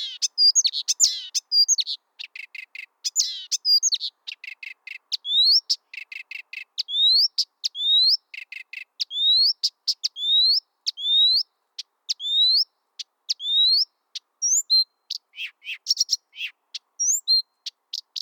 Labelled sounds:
Blyth's Reed Warbler (Acrocephalus dumetorum)
- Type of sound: song